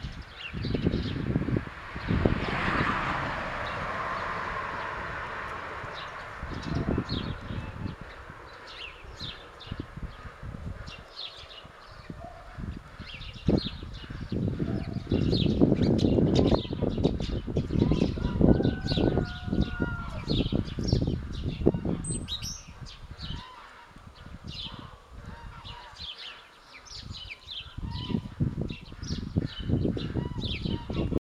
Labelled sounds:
Eurasian Tree Sparrow (Passer montanus)
- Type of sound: song